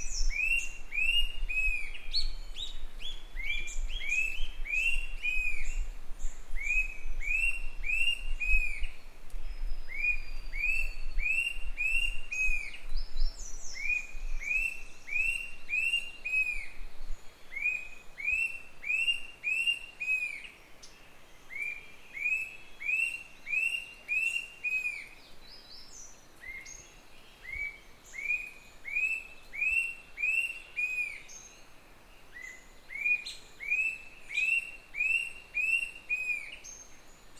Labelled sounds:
Grey-hooded Attila (Attila rufus)
- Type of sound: song